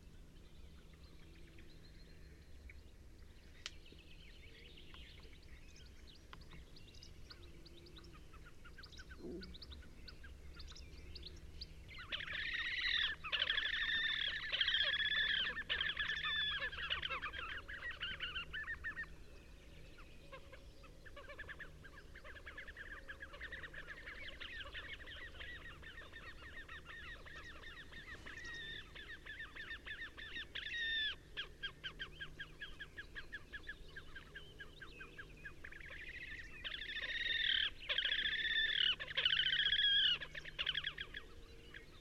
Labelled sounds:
Horned Grebe (Podiceps auritus)